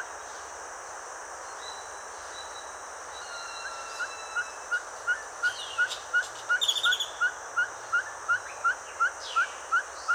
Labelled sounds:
Ferruginous Pygmy Owl (Glaucidium brasilianum)
- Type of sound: song